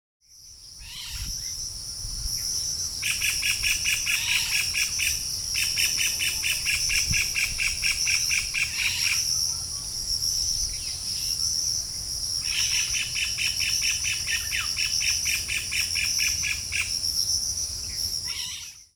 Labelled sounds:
White-throated Kingfisher (Halcyon smyrnensis)
- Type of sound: flight call
- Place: Tetulia Upazila, Panchagarh, Rajshahi Division, Bangladesh
- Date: 2015-06-16 06:30